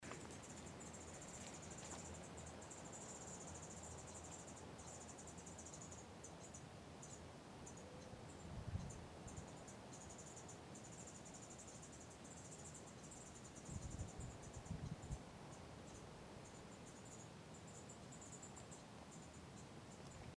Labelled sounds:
Common Bush Tanager (Chlorospingus flavopectus)
- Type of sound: alarm call, call
- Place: Parte alta de Madre Verde, Palmares, Provincia de Alajuela, Costa Rica
- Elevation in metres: 1400
- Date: 2020-03-14 15:30